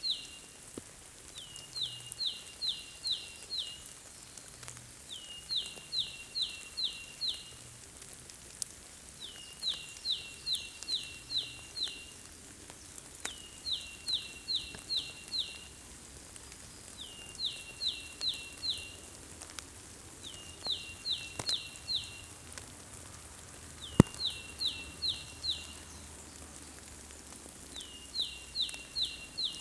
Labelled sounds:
Willow Tit (Poecile montanus)